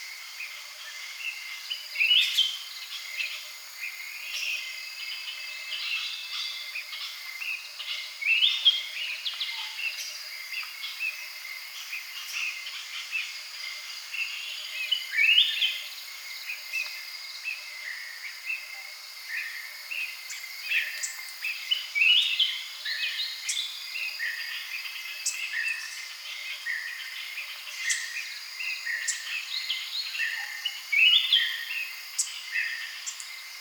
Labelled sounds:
Black-crested Bulbul (Rubigula flaviventris)
- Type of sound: song